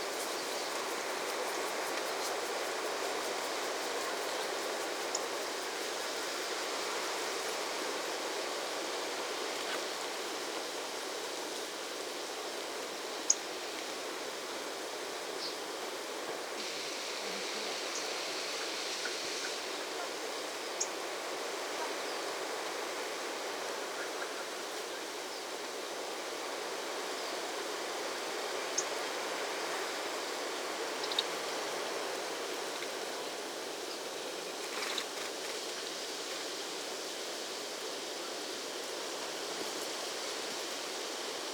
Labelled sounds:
Pine Bunting (Emberiza leucocephalos)
- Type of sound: call
- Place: Kabansky District, Buryatiya Republits, Russian Federation
- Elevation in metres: 460
- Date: 2019-06-23 05:00